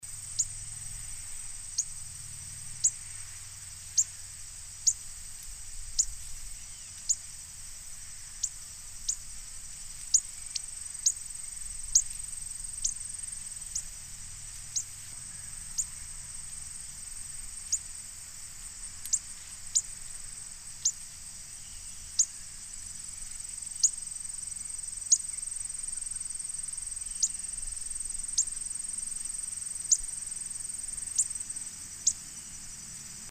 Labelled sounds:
Indigo Bunting (Passerina cyanea)
- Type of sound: call
- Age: juvenile
- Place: Upper Moreland Township (near Bryn Athyn), Montgomery County, Pennsylvania, United States
- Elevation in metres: 80
- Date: 2014-09-14 13:00